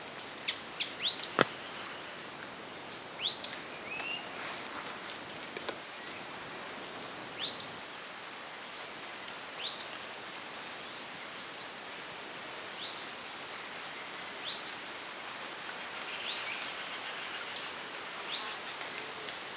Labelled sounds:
Blue-crowned Manakin (Lepidothrix coronata)
- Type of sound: call
- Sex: male
- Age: adult
- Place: Urania, Mitú, Colombia
- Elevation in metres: 170
- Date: 2023-03-03 08:12